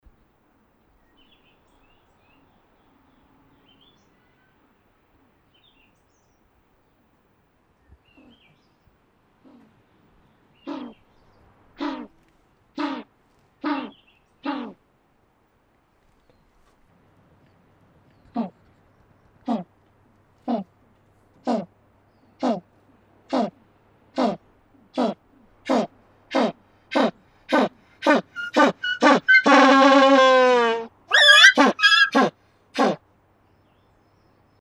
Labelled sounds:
African Penguin (Spheniscus demersus)
- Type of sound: song
- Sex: male
- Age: adult
- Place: Cape Town, Cape Town, Western Cape, South Africa
- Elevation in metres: 10
- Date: 2007-02-10 14:30